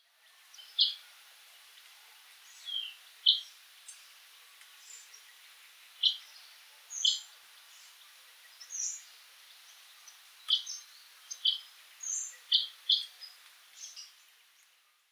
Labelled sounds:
Grey-crowned Warbler (Phylloscopus tephrocephalus)
- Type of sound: call
- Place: Phou Phanang (Tun Wealth), Vientiane Prefecture, Laos
- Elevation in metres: 180
- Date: 2021-02-08 07:30
- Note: Seen very briefly; ID based on call